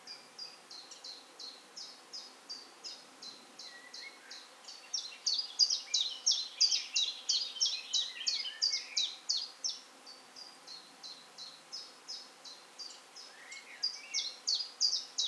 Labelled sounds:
Common Chiffchaff (Phylloscopus collybita)
- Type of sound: song